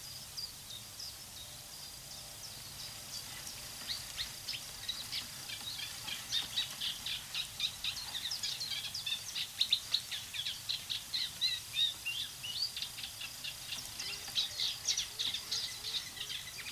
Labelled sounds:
African Reed Warbler (Acrocephalus baeticatus)
- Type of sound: song